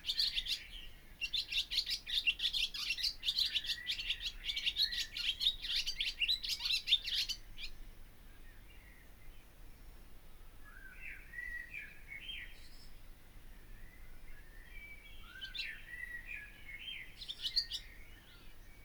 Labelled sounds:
Barn Swallow (Hirundo rustica)
- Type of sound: song